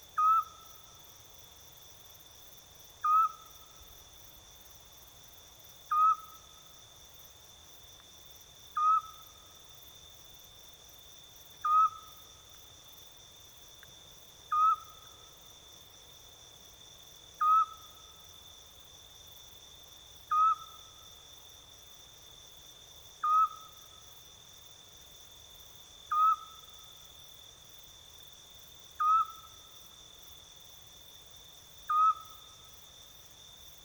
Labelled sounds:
Eurasian Scops Owl (Otus scops)
- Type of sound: song